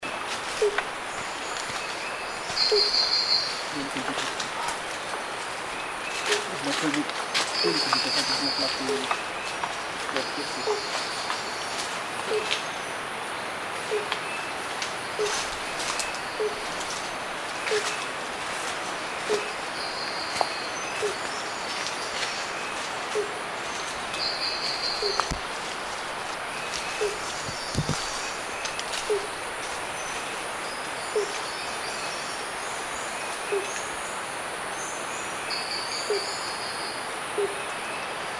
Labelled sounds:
Short-legged Ground Roller (Brachypteracias leptosomus)
- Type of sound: song
- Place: Chez Arol, Masoala NP, Madagascar
- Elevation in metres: 200
- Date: 2013-12-08 11:00